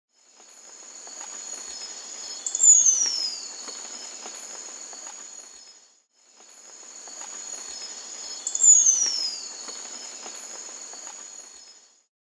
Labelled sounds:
Red-capped Manakin (Ceratopipra mentalis)
- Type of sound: call
- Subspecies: minor
- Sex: male
- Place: Esmeraldas: Playa de Oro, village and vicinity, Río Santiago, Ecuador
- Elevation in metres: 70
- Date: 1997-04-19